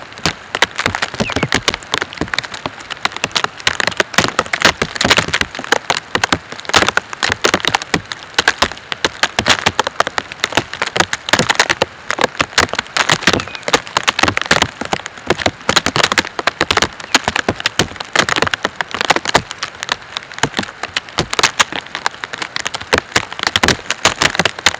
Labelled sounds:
Common Redshank (Tringa totanus)
- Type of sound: nocturnal flight call
- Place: Cost ar Reun, Ouessant, Finistère, Bretagne, France
- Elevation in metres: 20
- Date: 2019-09-22 02:00